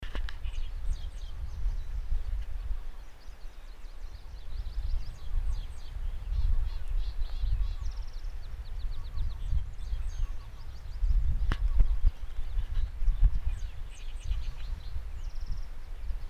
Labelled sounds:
Black-billed Cuckoo (Coccyzus erythropthalmus)
- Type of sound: song
- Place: Lake Dorothey, Las Animas County, Colorado, United States
- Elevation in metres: 2300
- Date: 2016-07-09 07:00